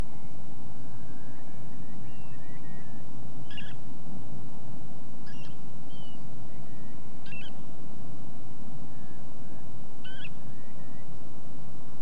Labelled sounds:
Common Ringed Plover (Charadrius hiaticula)
- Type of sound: nocturnal flight call
- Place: Ballyvoge, Cork, County Cork, Ireland
- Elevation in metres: 50
- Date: 2021-10-15 04:30